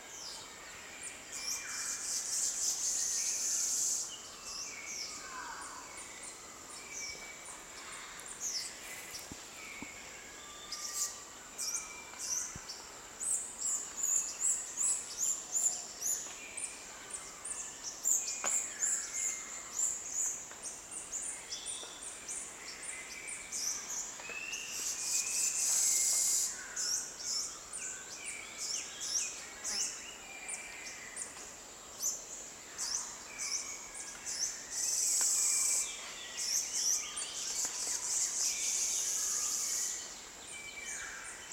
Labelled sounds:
Principe Weaver (Ploceus princeps)
- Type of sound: song
- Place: Santo António, Pagué, Príncipe, Sao Tome
- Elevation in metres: 170
- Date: 2016-07-17 16:52